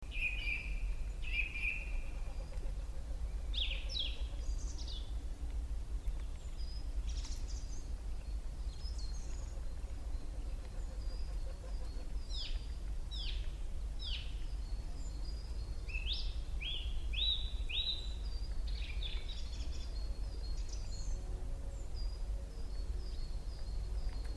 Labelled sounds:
Song Thrush (Turdus philomelos)
- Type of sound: song
- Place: Königstuhl Heidelberg, Germany
- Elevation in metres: 550
- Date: 2019-02-20 11:25